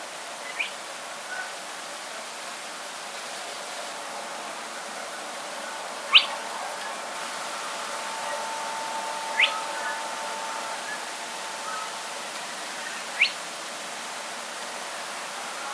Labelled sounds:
Little Owl (Athene noctua)
- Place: Nœux-les-Mines, Pas-de-Calais, Hauts-de-France, France
- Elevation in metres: 30
- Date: 2021-07-03 02:59
- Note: Réduction de bruit